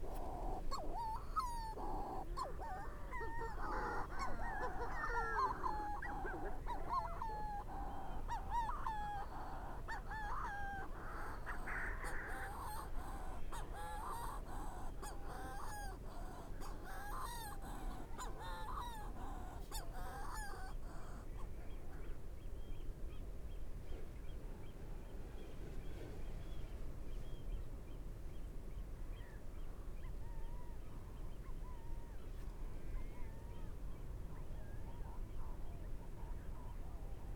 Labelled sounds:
Manx Shearwater (Puffinus puffinus)
- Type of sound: call, song
- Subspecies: puffinus
- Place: Skokholm Island, Pembrokeshire, Wales, United Kingdom
- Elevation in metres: 30
- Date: 2016-05-21 23:58